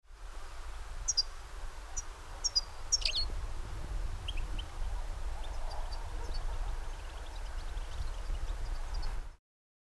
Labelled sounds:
European Goldfinch (Carduelis carduelis)
- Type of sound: flight call
- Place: Gmina Wiśniewo (near Lipowiec Kościelny), mławski, mazowieckie, Poland
- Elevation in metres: 120
- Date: 2017-11-16 09:00